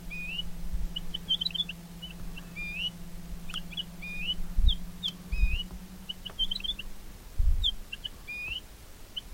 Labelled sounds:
Large-billed Lark (Galerida magnirostris)
- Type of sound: call
- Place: Cradock, Stormberg District, Eastern Cape, South Africa
- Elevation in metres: 1100
- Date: 2014-09-01 08:30